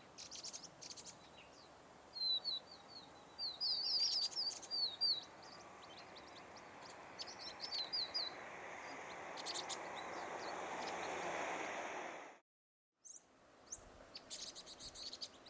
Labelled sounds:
Vinous-throated Parrotbill (Sinosuthora webbiana)
- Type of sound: call